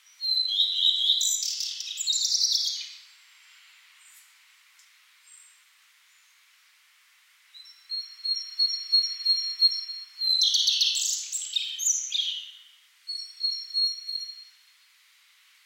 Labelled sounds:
Common Redstart (Phoenicurus phoenicurus)
- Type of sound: song